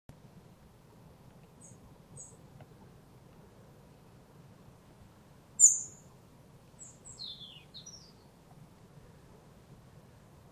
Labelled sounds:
European Robin (Erithacus rubecula)
- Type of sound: call
- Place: Oder-Spree (near Spreenhagen), Brandenburg, Germany
- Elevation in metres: 40
- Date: 2019-10-13 06:58